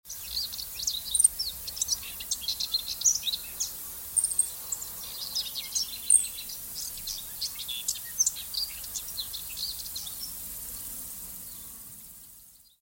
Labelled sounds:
Common Whitethroat (Curruca communis)
- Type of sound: subsong
- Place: Corno de Bico, Paredes de Coura, Viana do Castelo, Portugal
- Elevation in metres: 850
- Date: 2022-06-12 10:13